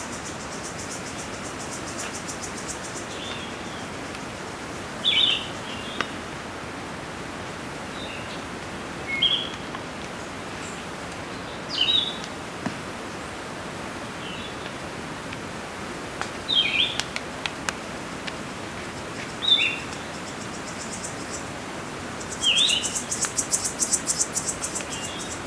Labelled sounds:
Andean Solitaire (Myadestes ralloides)
- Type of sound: song